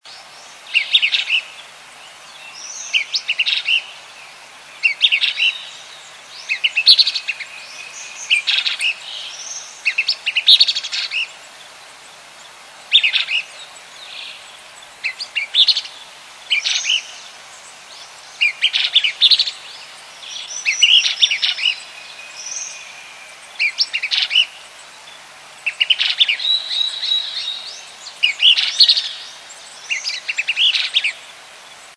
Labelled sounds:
Small-billed Elaenia (Elaenia parvirostris)
- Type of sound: song
- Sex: female, male
- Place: La Majadita, Valle Fértil, San Juan, Argentina
- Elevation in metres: 1100
- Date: 1999-01-11 06:30
- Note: More dawn songs of 2-3 elaenia pairs answering to each other. In higher branches of tala woodland